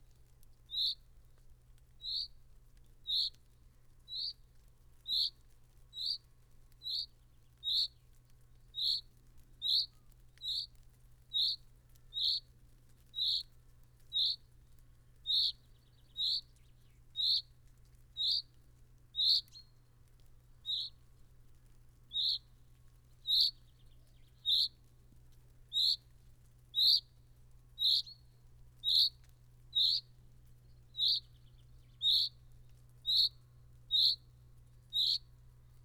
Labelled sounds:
Common Chaffinch (Fringilla coelebs)
- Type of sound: call
- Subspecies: coelebs
- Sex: male
- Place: Ryedale District (near West Heslerton), North Yorkshire, England, United Kingdom
- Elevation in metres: 160
- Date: 2018-04-09 05:29